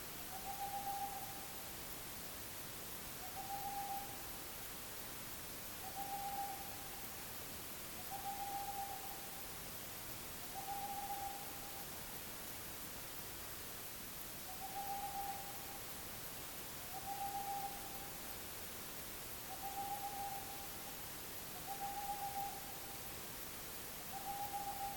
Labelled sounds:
Boreal Owl (Aegolius funereus)